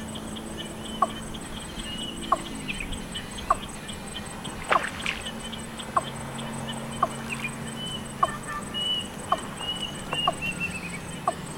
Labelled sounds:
Watercock (Gallicrex cinerea)
- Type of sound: call